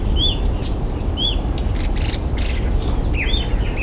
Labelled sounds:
Red-breasted Flycatcher (Ficedula parva)
- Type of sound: call
- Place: Hong Kong, China
- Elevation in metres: 200
- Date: 2022-01-02 08:30